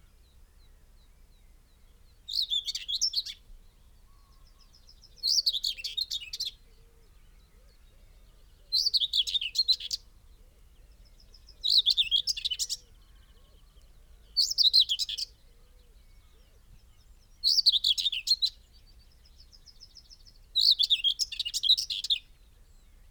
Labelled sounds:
Common Whitethroat (Curruca communis)
- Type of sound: song